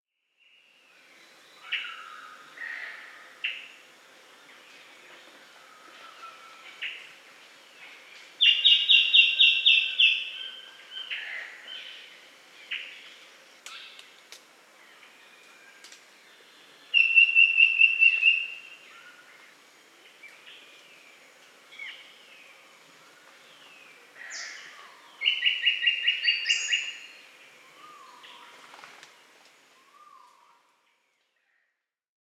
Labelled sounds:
Graceful Honeyeater (Microptilotis gracilis)
- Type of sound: call, song
- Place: Old Coen Track, Iron Range National Park, Queensland, Australia
- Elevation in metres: 40
- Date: 2018-08-27 08:30